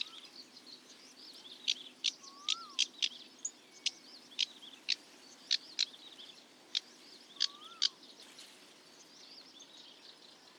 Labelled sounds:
Black-browed Reed Warbler (Acrocephalus bistrigiceps)
- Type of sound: subsong